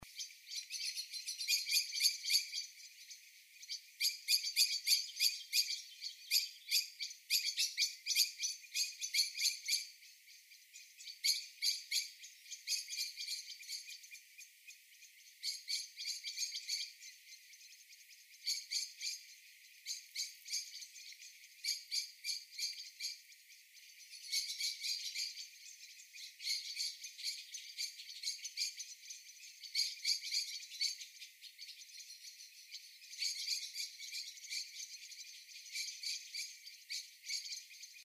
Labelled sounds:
Common Blackbird (Turdus merula)
- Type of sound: alarm call
- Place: Seaton Delaval, Northumberland, United Kingdom
- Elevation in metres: 34
- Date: 2011-03-06 18:00